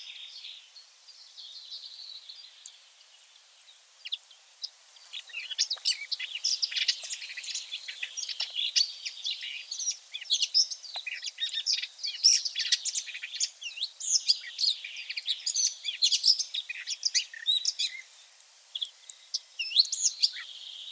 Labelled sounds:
Marsh Warbler (Acrocephalus palustris)